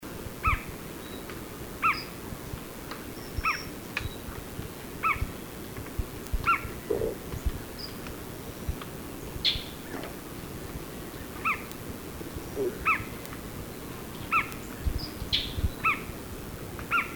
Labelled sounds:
Plain Antvireo (Dysithamnus mentalis)
- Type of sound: contact note
- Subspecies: aequatorialis
- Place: Guayas: 13.5 km N Salanguillo, Ecuador
- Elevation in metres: 620
- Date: 1992-07-17